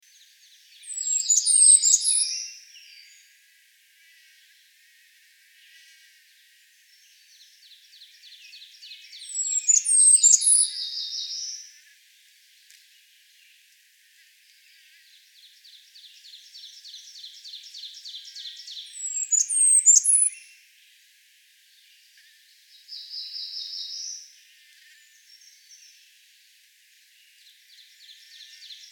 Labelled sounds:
Blackburnian Warbler (Setophaga fusca)
- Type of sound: song
- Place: Gunflint Trail, Cook Co., Minnesota, United States
- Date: 2007-06-12 09:20